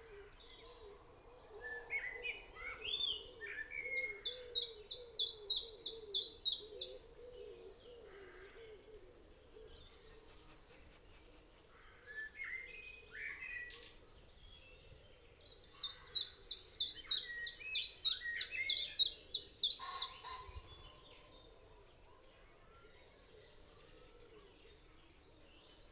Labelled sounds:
Common Chiffchaff (Phylloscopus collybita)
- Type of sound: song